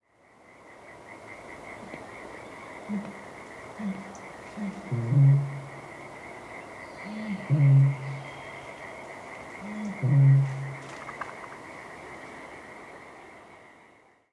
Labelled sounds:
Eurasian Bittern (Botaurus stellaris)
- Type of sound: song
- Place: Gmina Wyry (near Wyry), Powiat mikołowski, Śląskie, Poland
- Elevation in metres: 260
- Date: 2021-04-21 20:25
- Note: The same bird as XC641381. Small pond at the edge of a forest, ME 66, Tascam DR-100 MK III